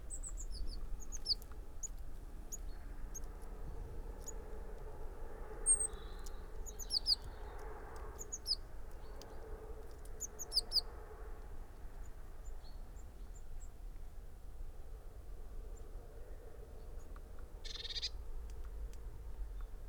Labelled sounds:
Eurasian Blue Tit (Cyanistes caeruleus)
- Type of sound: call
- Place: Ryedale District (near West Lutton), North Yorkshire, England, United Kingdom
- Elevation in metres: 100
- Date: 2017-01-29 08:18
- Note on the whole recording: Blue tit calls ... not filtered ... parabolic ... background noise ... birds foraging